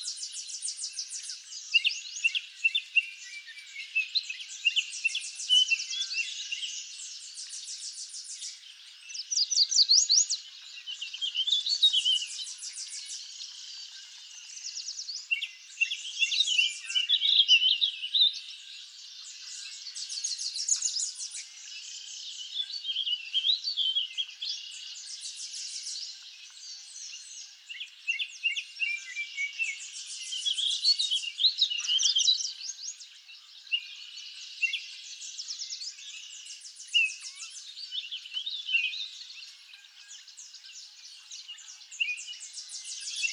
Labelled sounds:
Baltimore Oriole (Icterus galbula)
- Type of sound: subsong